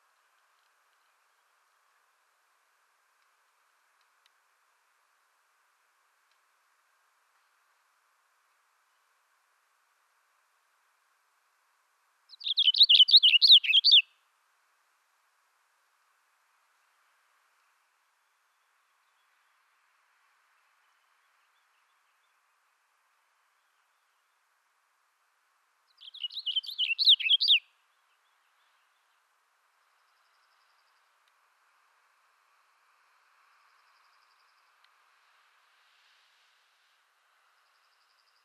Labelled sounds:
Cassin's Finch (Haemorhous cassinii)
- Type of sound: song